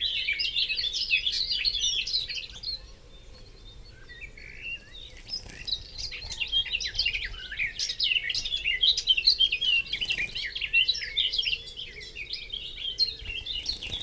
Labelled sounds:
Garden Warbler (Sylvia borin)
- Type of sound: song